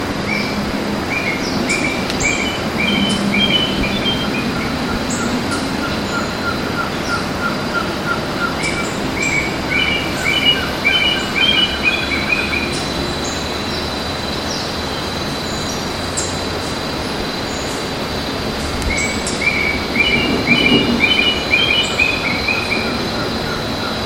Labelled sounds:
Bright-rumped Attila (Attila spadiceus)
- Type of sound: song
- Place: Bosques de Bavaria, Villavicencio, Meta, Colombia
- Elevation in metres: 650
- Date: 2017-01-20 10:00